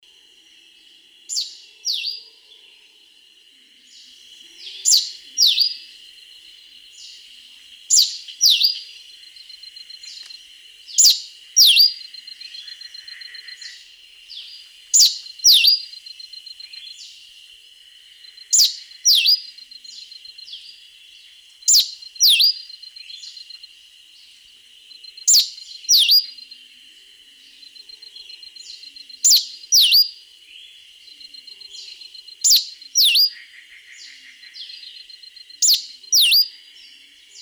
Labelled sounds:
Santa Marta Brushfinch (Atlapetes melanocephalus)
- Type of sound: dawn song
- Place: El Dorado Lodge, Santa Marta, Magdalena, Colombia
- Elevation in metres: 1900
- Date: 2019-06-02 05:12